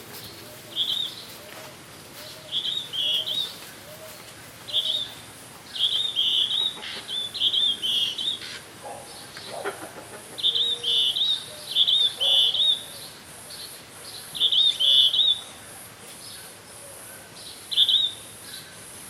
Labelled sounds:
Yellow-bellied Elaenia (Elaenia flavogaster)
- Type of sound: song
- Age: adult
- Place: Reserva do Setor Sítio de Recreio Caraíbas-Goiânia, Goiás, Brazil
- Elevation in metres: 750
- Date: 2022-08-08 9:58